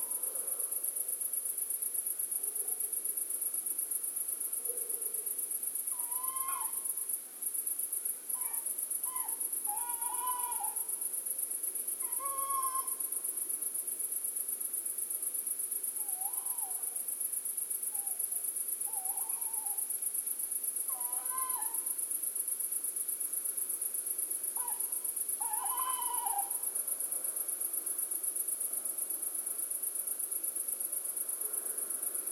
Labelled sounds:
Tawny Owl (Strix aluco)
- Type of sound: call